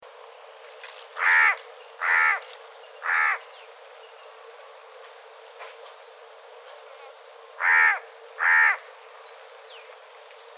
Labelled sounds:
House Crow (Corvus splendens)
- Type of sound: call, song
- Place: Aldona, North Goa, Goa, India
- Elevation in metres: 0
- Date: 2012-05-28 18:38